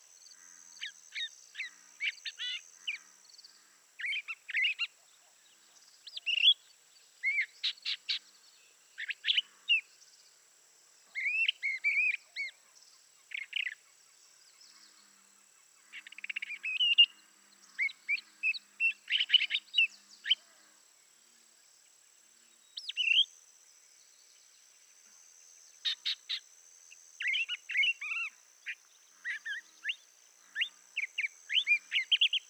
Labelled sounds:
Crissal Thrasher (Toxostoma crissale)